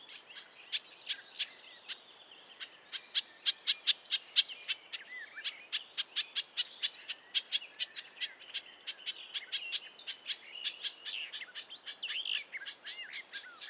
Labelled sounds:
Garden Warbler (Sylvia borin)
- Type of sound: alarm call, call, song
- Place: Palupõhja, Elva Parish, Tartu County, Estonia
- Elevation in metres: 40
- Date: 2022-05-28 17:00